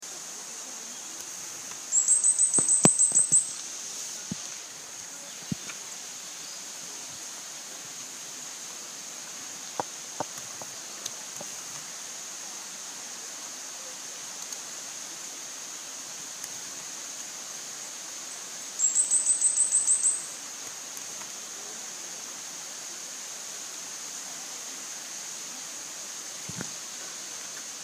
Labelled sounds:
Orange-bellied Flowerpecker (Dicaeum trigonostigma)
- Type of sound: song
- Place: Khao Sok National Park, Surat Thani, Thailand
- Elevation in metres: 90
- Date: 2016-04-09 14:00